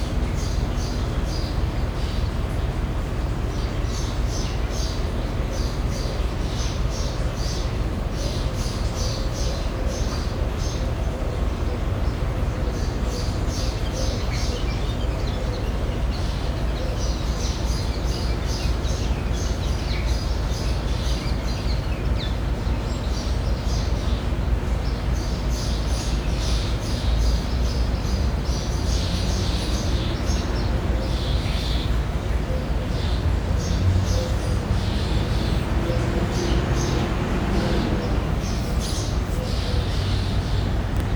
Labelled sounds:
Palmchat (Dulus dominicus)
- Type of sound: call